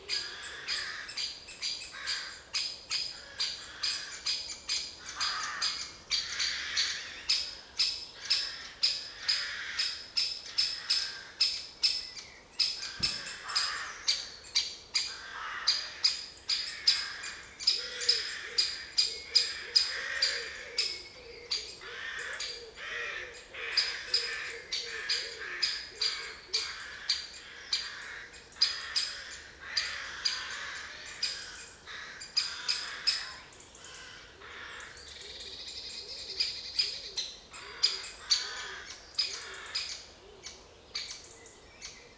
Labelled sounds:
Great Spotted Woodpecker (Dendrocopos major)
- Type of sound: begging call, call, drumming, flight call
- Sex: female, male
- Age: juvenile
- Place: Ryedale District (near West Heslerton), North Yorkshire, England, United Kingdom
- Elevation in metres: 170
- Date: 2014-06-13 06:25